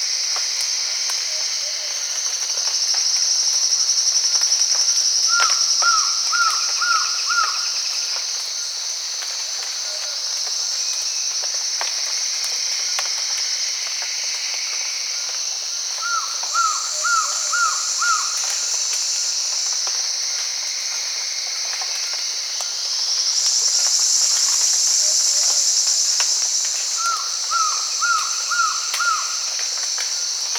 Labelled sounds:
Black-throated Trogon (Trogon rufus)
- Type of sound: song